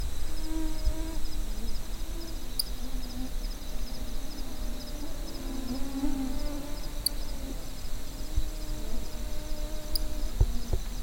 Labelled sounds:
Sickle-winged Nightjar (Eleothreptus anomalus)
- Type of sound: voz de contacto emitida por machos adultos
- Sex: male
- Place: Reserva Natural Rincón de Santa María. Ituzaingó, Corrientes, Argentina
- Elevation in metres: 90
- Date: 2010-10-06 20:30
- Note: Voz de contacto emitida comúnmente por individuos que están posados en el suelo, sobre vegetación baja y eventualmente en vuelo. Fue grabada en una zona de pastizal de la Reserva Natural Rincón de Santa de María